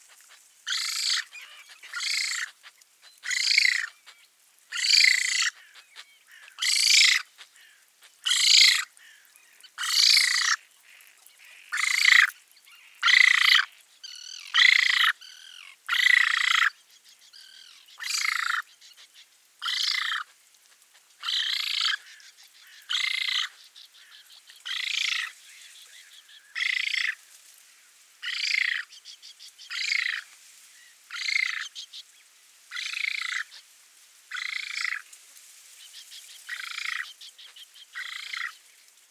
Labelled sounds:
Black-headed Gull (Chroicocephalus ridibundus)
- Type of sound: begging call